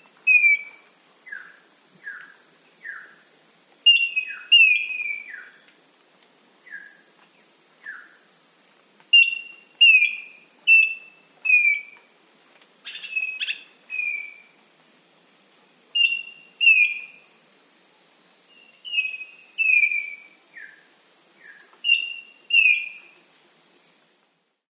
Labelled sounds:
Chestnut-backed Antbird (Poliocrania exsul)
- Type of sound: song